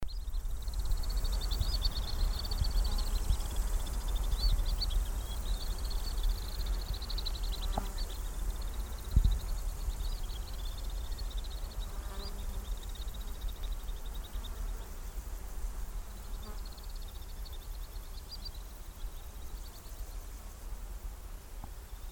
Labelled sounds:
Alpine Swift (Tachymarptis melba)
- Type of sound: flight call
- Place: Sobrarbe (near Puyarruego), Huesca, Aragón, Spain
- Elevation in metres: 650
- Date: 2015-08-01 00:00